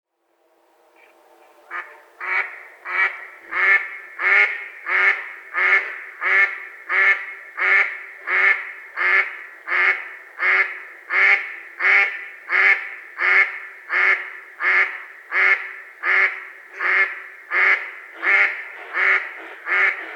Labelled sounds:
Mallard (Anas platyrhynchos)
- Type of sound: call
- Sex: female
- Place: Gmina Iłowo-Osada (near Iłowo-Osada), Działdowo County, Warmian-Masurian Voivodeship, Poland
- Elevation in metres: 140
- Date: 2014-03-09 19:30
- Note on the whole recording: Habitat: marsh in mixed forest